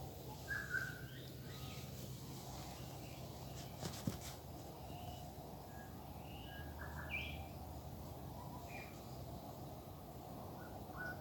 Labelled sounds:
Arafura Shrikethrush (Colluricincla megarhyncha)
- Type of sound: song
- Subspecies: parvula
- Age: adult
- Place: Moth Block (Casuarina Coastal Reserve Land Care Group) (near Tiwi), Darwin Municipality, Northern Territory, Australia
- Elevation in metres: 10
- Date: 2021-11-20 07:22
- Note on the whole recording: two birds singing, one close (15m) vocalises once near start of recording, the other further off (25m) performs the bulk of the singing